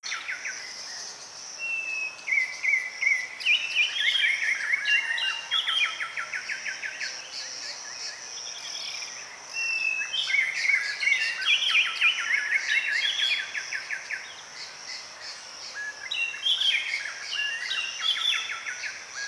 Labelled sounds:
Rüppell's Robin-Chat (Cossypha semirufa)
- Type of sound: imitation, song
- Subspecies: intercedens
- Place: Near Kabete Springs, Lower Kabete, Nairobi County, Kenya
- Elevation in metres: 1800
- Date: 2022-01-23 19:03
- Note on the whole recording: Evening chorus in wooded garden on edge of remnant forest. At least 3-4 robin-chats. Recording amplified and high pass filter applied to reduce background noise using Audacity